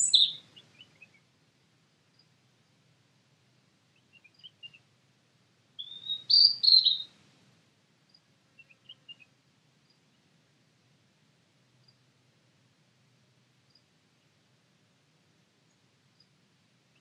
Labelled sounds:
European Robin (Erithacus rubecula)
- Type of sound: song